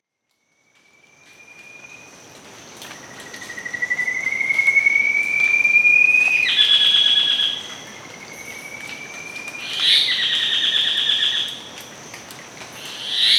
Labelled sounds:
Shining Flycatcher (Myiagra alecto)
- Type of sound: song
- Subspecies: wardelli
- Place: Marrdja Boardwalk, Daintree National Park, Queensland, Australia
- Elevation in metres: 20
- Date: 2017-01-17 05:30